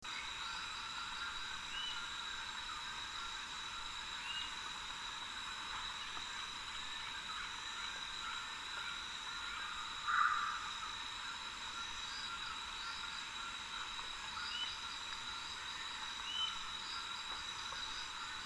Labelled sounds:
Bluish-fronted Jacamar (Galbula cyanescens)
- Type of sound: call
- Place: Purus River, Boca do Acre, State of Amazonas, Brazil
- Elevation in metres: 150
- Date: 2015-05-20 08:00
- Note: FCF01686 - Fonoteca Casa da Floresta